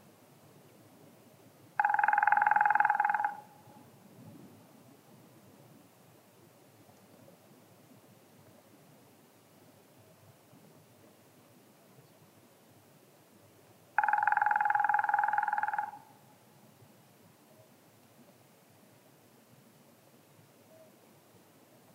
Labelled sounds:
Grey-headed Woodpecker (Picus canus)
- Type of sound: drumming